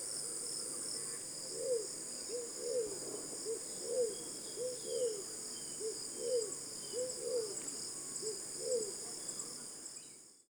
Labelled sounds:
Claret-breasted Fruit Dove (Ptilinopus viridis)
- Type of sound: song